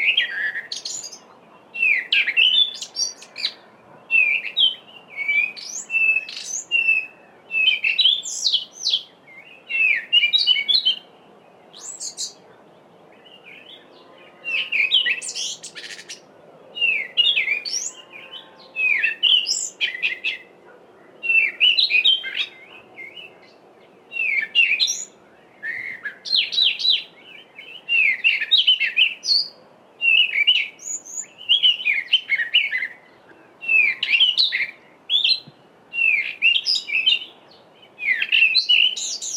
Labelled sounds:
Cape Robin-Chat (Cossypha caffra)
- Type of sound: dawn song